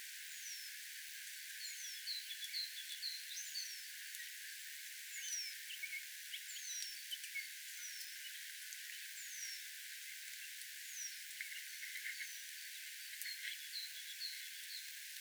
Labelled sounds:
Eurasian Penduline Tit (Remiz pendulinus)
- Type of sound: call
- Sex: male
- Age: adult
- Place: Acceso A Padul (near Padul), Granada, Andalusia, Spain
- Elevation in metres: 750
- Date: 2023-02-15 10:30